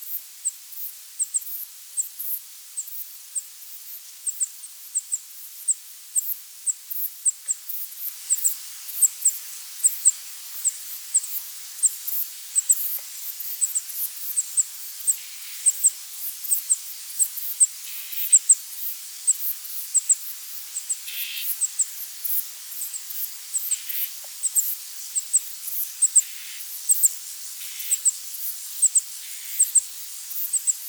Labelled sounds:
Rock Bunting (Emberiza cia)
- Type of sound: call
- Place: Valleraugue, Gard, Occitanie, France
- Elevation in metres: 1400
- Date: 2017-07-14 10:00